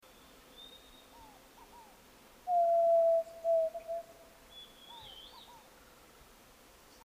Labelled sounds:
Yellow-legged Tinamou (Crypturellus noctivagus)
- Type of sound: Song
- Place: Mucugê, Bahia., Brazil
- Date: 2003-03-21 8:10